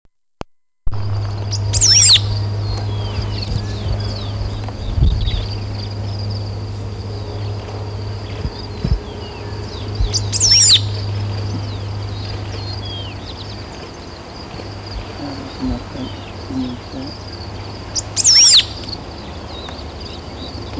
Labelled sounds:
Black-cowled Saltator (Saltator nigriceps)
- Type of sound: song
- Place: Abra Porculla, Piura, Peru
- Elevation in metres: 1755
- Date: 2008-07-02 08:00